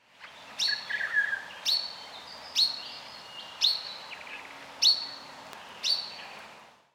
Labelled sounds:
Brown Treecreeper (Climacteris picumnus)
- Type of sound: call
- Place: Chiltern, Victoria, Australia
- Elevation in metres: 280
- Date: 2013-10-16 11:30
- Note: Short single note call, repeated